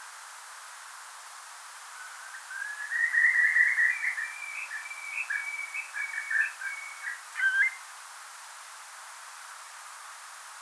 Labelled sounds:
Eurasian Curlew (Numenius arquata)